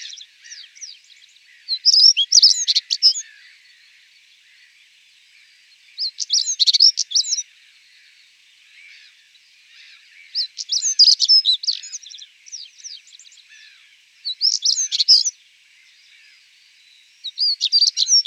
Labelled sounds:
European Stonechat (Saxicola rubicola)
- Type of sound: song